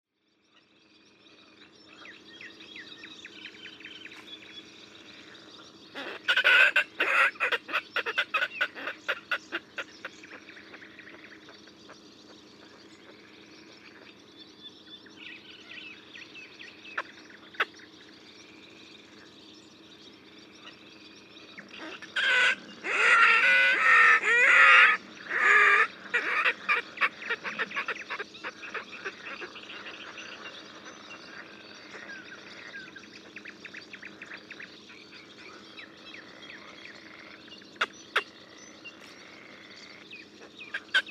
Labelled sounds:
Red-necked Grebe (Podiceps grisegena)
- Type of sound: song
- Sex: female, male
- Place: Białystok, Podlaskie Voivodeship, Poland
- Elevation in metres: 130
- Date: 2016-05-29 03:00
- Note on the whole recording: habitat: small pond in urban area